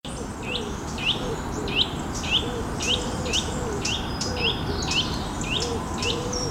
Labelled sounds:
Eurasian Nuthatch (Sitta europaea)
- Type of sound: call
- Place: Vila Real, Vila Real, Portugal
- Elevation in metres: 500
- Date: 2017-02-23 09:00